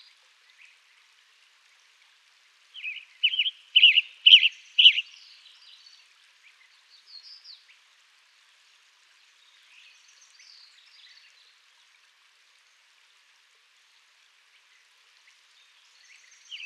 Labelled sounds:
Western Tanager (Piranga ludoviciana)
- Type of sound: song